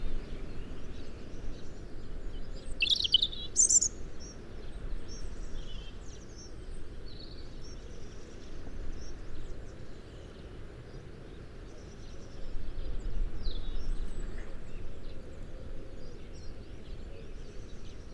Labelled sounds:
European Robin (Erithacus rubecula)
- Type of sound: song
- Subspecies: melophilus
- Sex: male
- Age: adult
- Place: Ryedale District (near Helperthorpe), North Yorkshire, England, United Kingdom
- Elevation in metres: 80
- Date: 2021-02-17 08:35